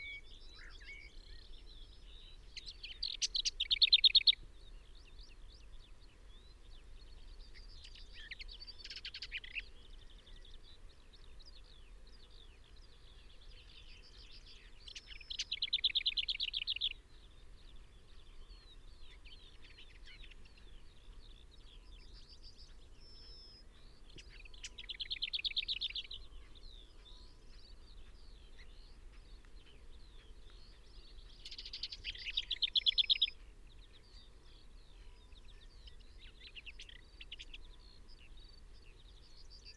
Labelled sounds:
Lesser Whitethroat (Curruca curruca)
- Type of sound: song
- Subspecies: curruca
- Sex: male
- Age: adult
- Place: Ryedale District (near West Lutton), North Yorkshire, England, United Kingdom
- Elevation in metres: 100
- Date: 2020-05-25 08:11